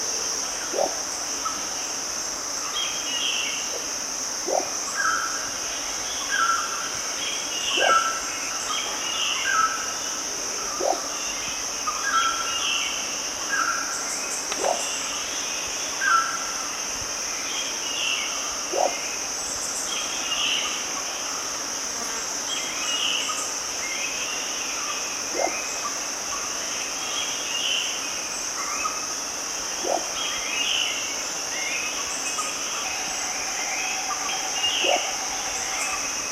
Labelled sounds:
Green Imperial Pigeon (Ducula aenea)
- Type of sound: call
- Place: Thurusevana Road, Ratnapura, Sabaragamuwa Province, Sri Lanka
- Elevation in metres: 320
- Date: 2007-03-09 17:00
- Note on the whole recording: At least two birds on steep slope above Koskulana Ganga river